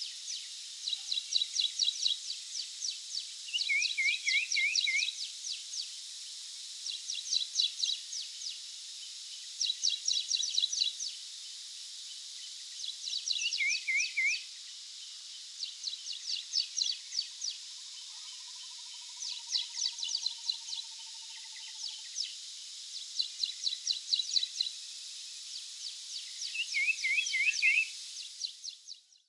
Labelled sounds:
Common Iora (Aegithina tiphia)
- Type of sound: song